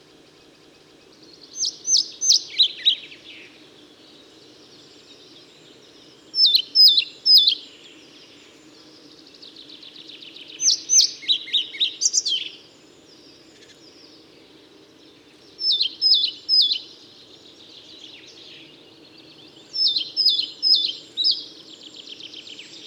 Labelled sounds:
European Pied Flycatcher (Ficedula hypoleuca)
- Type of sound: song
- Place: Penderi, Valles pagasts, Latvia
- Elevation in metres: 40
- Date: 2006-05-11 09:07